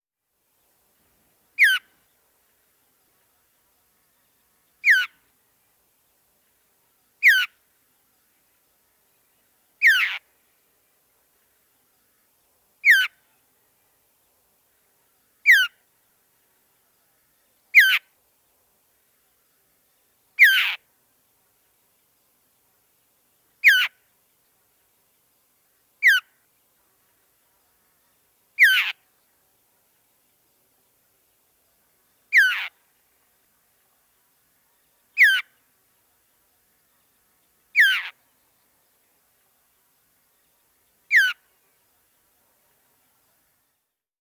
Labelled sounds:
Northern Mockingbird (Mimus polyglottos)
- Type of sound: call
- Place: Proctor Valley Rd, San Diego County, California, United States
- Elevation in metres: 170
- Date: 2023-05-20 08:38